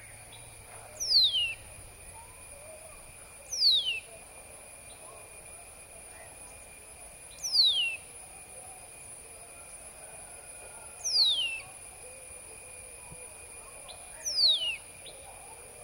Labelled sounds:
White-browed Wagtail (Motacilla maderaspatensis)
- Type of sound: call